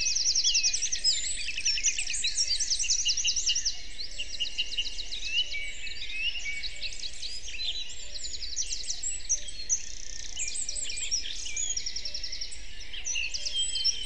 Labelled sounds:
Common Cuckoo (Cuculus canorus)